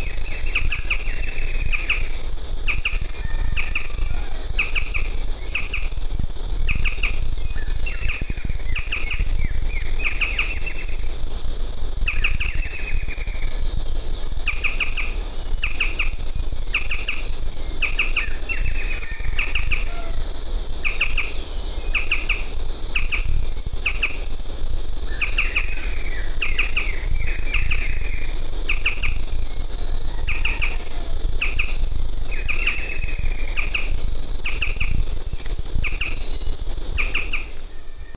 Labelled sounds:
White-crowned Tapaculo (Scytalopus atratus)
- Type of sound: song